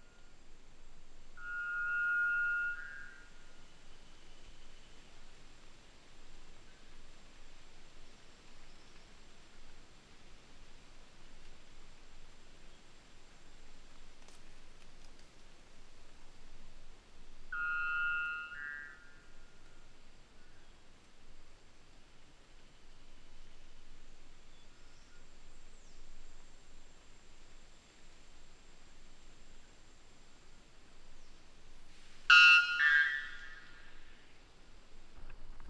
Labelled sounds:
White Bellbird (Procnias albus)
- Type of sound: song